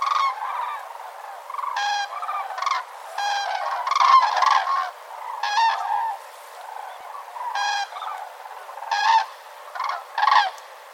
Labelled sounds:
Common Crane (Grus grus)
- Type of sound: flight call